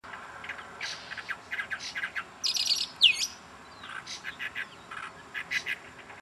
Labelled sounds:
Chilean Mockingbird (Mimus thenca)
- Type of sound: song
- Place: Mahuida, La Reina, Santiago, Chile
- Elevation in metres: 700
- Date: 2008-06-15 12:15